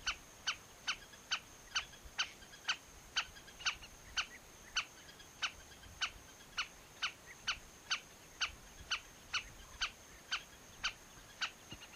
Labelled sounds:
Collared Pratincole (Glareola pratincola)
- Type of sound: alarm call